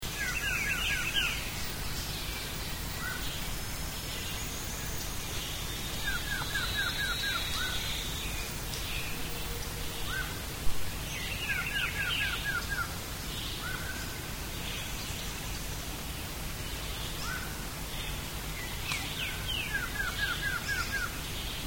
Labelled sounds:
Variable Antshrike (Thamnophilus caerulescens)
- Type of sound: song
- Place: Parque Estadual Intervales, SP, Brazil
- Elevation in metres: 830
- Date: 2005-12-10 8:20